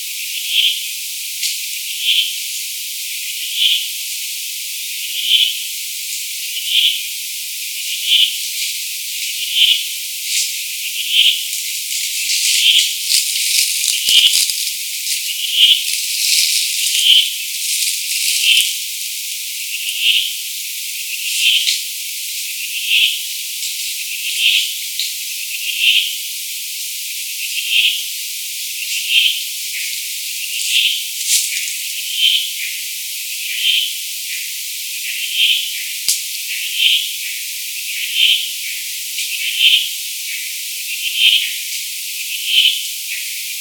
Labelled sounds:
Dark Batis (Batis crypta)
- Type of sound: song
- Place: Oriole finch (fly camp) Chita Forest, southern Udzungwa Scarp, Tanzania
- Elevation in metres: 1573
- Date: 2019-07-16 17:02